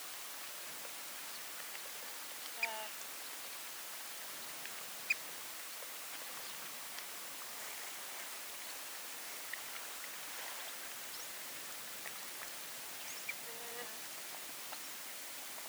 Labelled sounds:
Diademed Sandpiper-Plover (Phegornis mitchellii)
- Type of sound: call